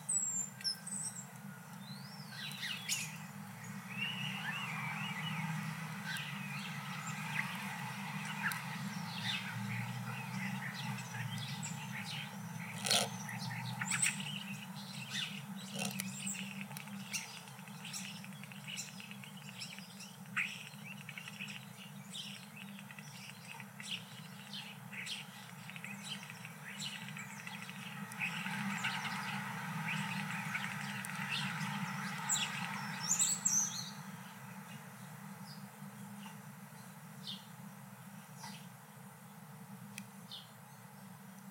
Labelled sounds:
Common Starling (Sturnus vulgaris)